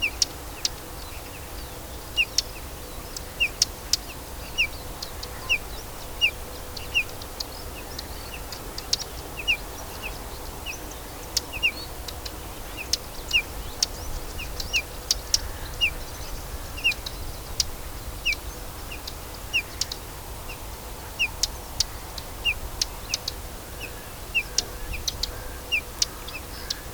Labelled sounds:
Whinchat (Saxicola rubetra)